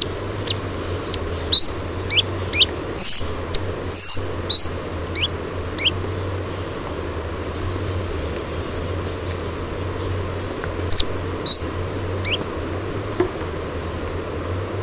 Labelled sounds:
Scaly-breasted Hummingbird (Phaeochroa cuvierii)
- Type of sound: song